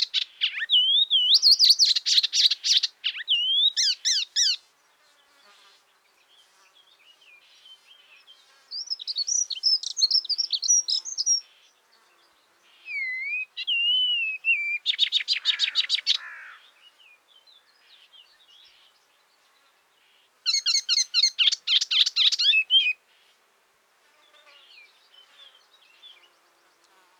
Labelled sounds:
Icterine Warbler (Hippolais icterina)
- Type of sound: song